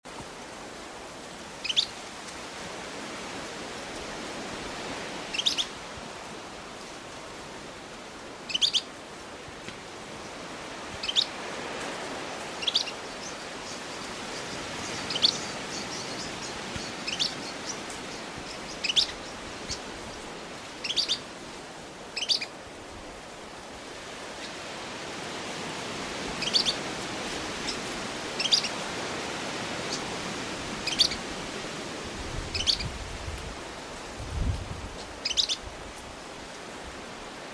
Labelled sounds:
Tawny-crowned Pygmy Tyrant (Euscarthmus meloryphus)
- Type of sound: song
- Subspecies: fulviceps
- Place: Parque Nacional Machalilla, Manabí, Ecuador
- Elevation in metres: 60
- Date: 2012-07-25 15:00